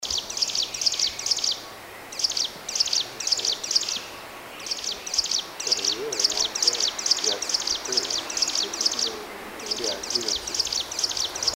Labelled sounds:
Himalayan Prinia (Prinia crinigera)
- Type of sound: song
- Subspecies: crinigera
- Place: Tashigang, Trashigang, Bhutan
- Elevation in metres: 800
- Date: 2012-11-19 15:00
- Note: One bird in understory in a pine forest next to the road